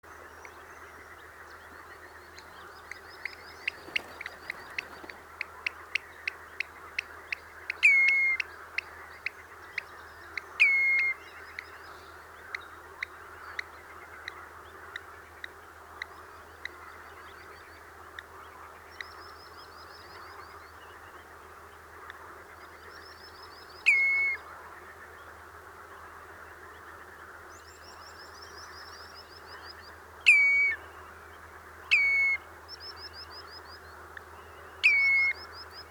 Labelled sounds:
Common Redshank (Tringa totanus)
- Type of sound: call
- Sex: male
- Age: adult
- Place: Mariinsko-Posadskiy rayon, Chuvashia, Russian Federation
- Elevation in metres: 50
- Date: 2023-05-16 23:00